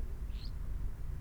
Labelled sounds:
Corn Bunting (Emberiza calandra)
- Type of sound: alarm call, call
- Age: adult
- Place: Ins, Canton Bern, Switzerland
- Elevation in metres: 430
- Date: 2023-04-30
- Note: Registered as "Nest" call in our database